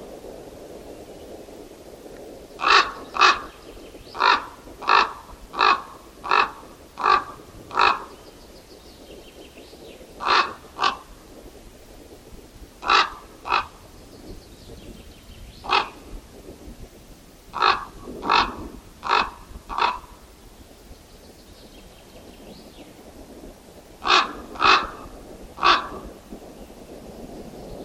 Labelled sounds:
Northern Raven (Corvus corax)
- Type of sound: call